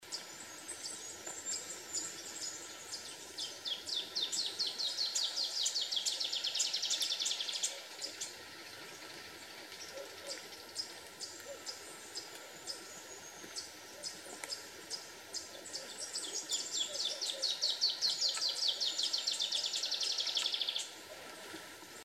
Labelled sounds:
Black-crested Warbler (Myiothlypis nigrocristata)
- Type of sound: song
- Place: Bogotá, Cerros orientales, Pico Águila, Senderos NE a SE de Monserrate, Colombia
- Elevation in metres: 2750
- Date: 2020-06-28 07:10